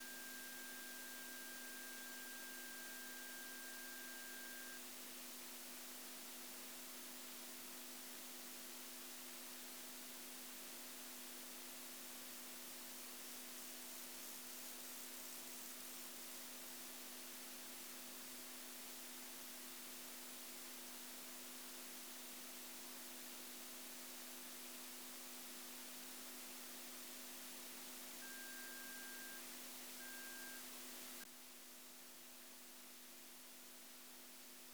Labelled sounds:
Chorthippus mollis
- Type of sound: calling song
- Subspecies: ignifer
- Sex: male
- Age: adult
- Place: Valais, Simplon Gabi, Alte Kaserne, Switzerland
- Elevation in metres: 1200
- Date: 1991-07-23
- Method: studio recording